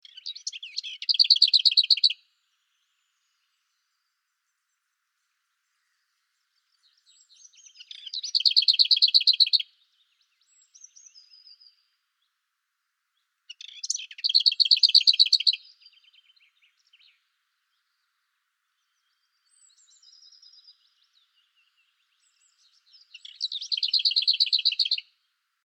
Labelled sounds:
Lesser Whitethroat (Curruca curruca)
- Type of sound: song
- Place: Kuggören, Hudiksvall County, Gävleborgs län, Sweden
- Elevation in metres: 0
- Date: 2021-05-25 04:45